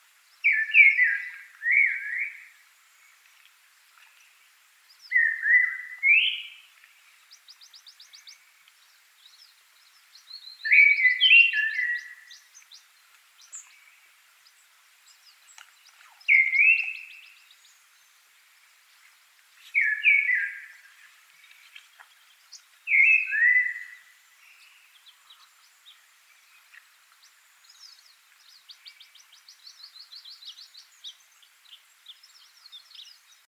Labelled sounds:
Chinese Thrush (Turdus mupinensis)
- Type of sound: song